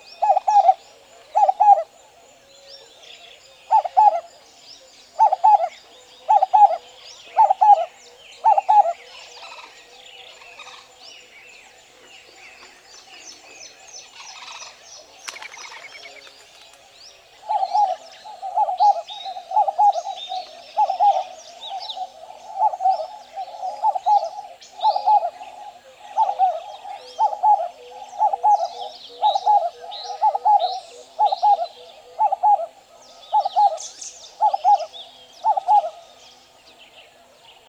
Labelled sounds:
Vinaceous Dove (Streptopelia vinacea)
- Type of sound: song